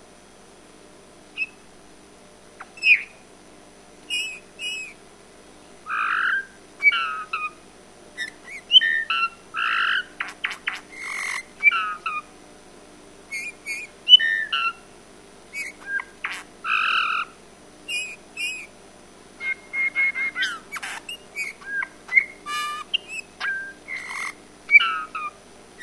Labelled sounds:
Eurasian Bullfinch (Pyrrhula pyrrhula)